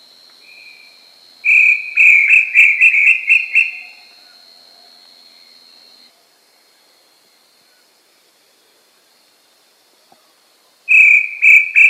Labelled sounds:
Brown Tinamou (Crypturellus obsoletus)
- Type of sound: song